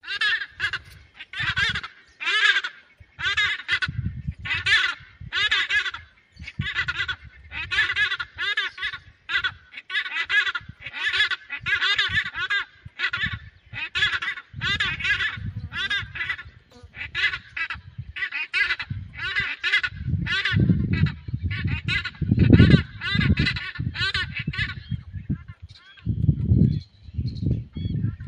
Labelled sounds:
White-bellied Bustard (Eupodotis senegalensis)
- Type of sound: song
- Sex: female, male
- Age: adult
- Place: River circuit, Tarangire Np, Tanzania
- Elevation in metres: 1200
- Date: 2023-01-03 19:03
- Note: 3 birds talking to each other while displaying